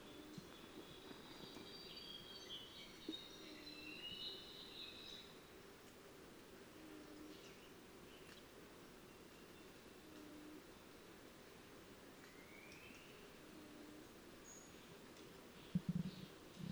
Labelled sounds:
Highland Guan (Penelopina nigra)